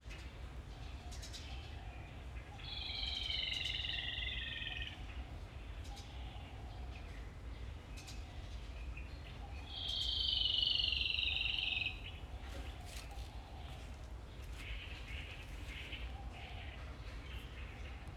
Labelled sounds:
Rufous-tailed Robin (Larvivora sibilans)
- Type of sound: song
- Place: Shanghai, China
- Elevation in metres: 2
- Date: 2023-05-10 05:30